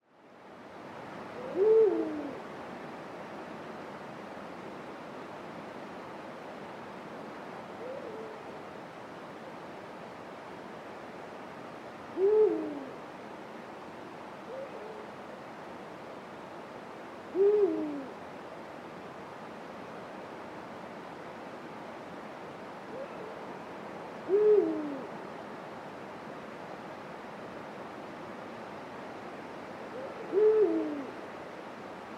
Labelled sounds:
Eurasian Eagle-Owl (Bubo bubo)
- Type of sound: duet, female bird song
- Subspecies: bubo
- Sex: female, male
- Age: adult
- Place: Genova, Italy
- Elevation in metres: 0
- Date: 2020-12-09 18:17